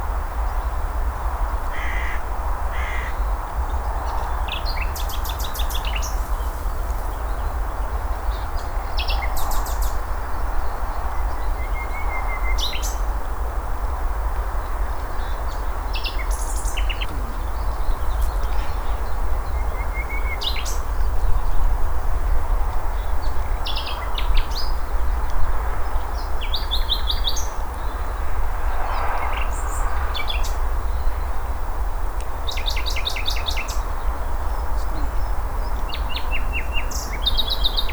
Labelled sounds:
Common Nightingale (Luscinia megarhynchos)
- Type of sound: song